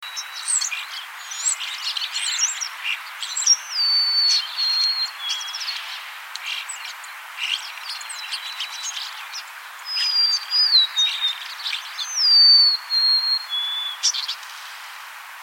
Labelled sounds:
Golden-crowned Sparrow (Zonotrichia atricapilla)
- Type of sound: song
- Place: Willamette Bluff, North Portland, Multnomah County, Oregon, United States
- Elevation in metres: 50
- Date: 2018-12-14 11:52